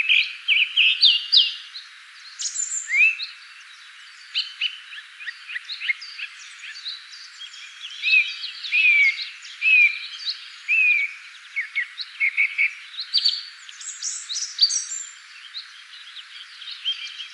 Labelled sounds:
Song Thrush (Turdus philomelos)
- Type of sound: song